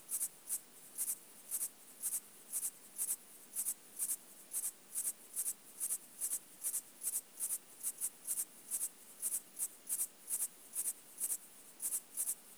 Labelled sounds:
Liara magna
- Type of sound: calling song